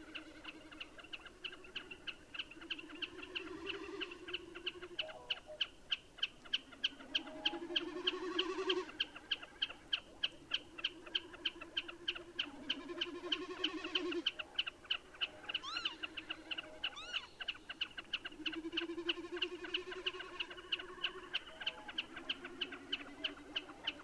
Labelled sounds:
Common Snipe (Gallinago gallinago)
- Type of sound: song